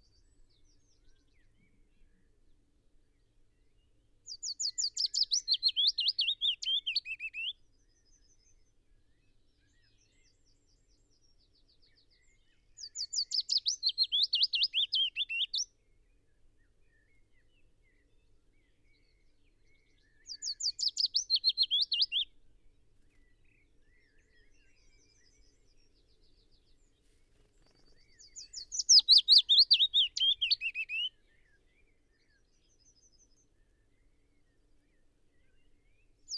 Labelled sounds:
Willow Warbler (Phylloscopus trochilus)
- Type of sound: song